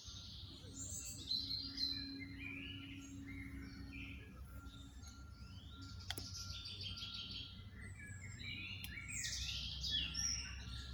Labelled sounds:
Song Thrush (Turdus philomelos)
- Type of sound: song